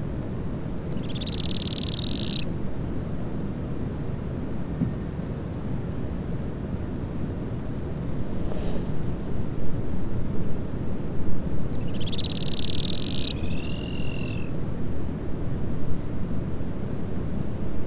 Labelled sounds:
Streak-backed Canastero (Asthenes wyatti)
- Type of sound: song